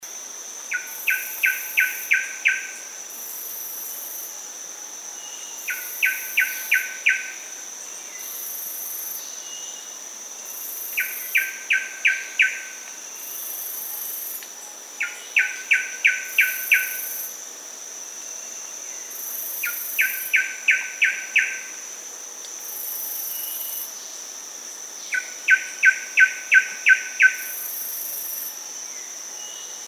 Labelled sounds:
Pin-striped Tit-Babbler (Mixornis gularis)
- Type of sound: song
- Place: Taman Negara, Pahang, Malaysia
- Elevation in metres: 75
- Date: 2008-06-01 11:51